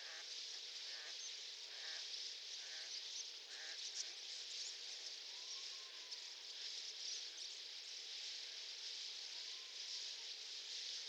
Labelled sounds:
Sand Martin (Riparia riparia)
- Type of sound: flight call